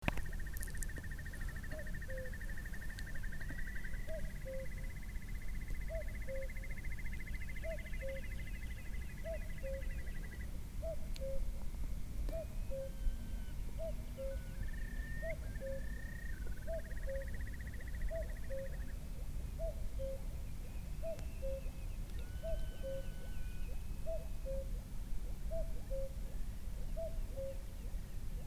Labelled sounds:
Eurasian Whimbrel (Numenius phaeopus)
- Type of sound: song
- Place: Purovsky District, Yamalo-Nenets Autonomous Okrug, Russian Federation
- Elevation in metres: 120
- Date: 2018-06-09 22:00